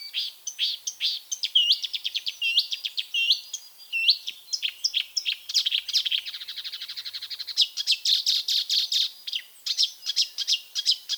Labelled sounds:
Marsh Warbler (Acrocephalus palustris)